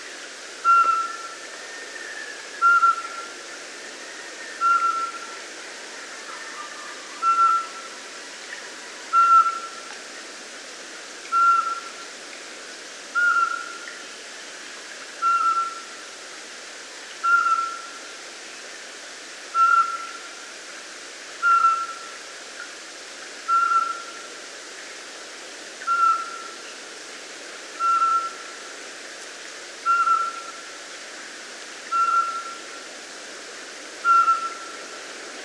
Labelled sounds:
Eurasian Pygmy Owl (Glaucidium passerinum)
- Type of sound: song
- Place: Straumsbukta SNI, Norway
- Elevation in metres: 15
- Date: 2013-04-25 00:30
- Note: Sitting near river Tverrelva. H4n, Telinga PIP with small parabol ab 65 meter away from bird